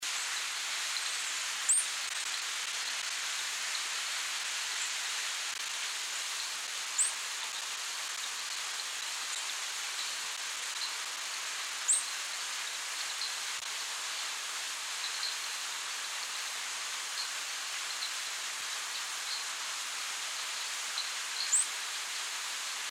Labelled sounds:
Lacrimose Mountain Tanager (Anisognathus lacrymosus)
- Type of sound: call
- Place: Finca La Carbonera (canon del rio Toche), Tolima, Colombia
- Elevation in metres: 2800
- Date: 1998-06-09 12:43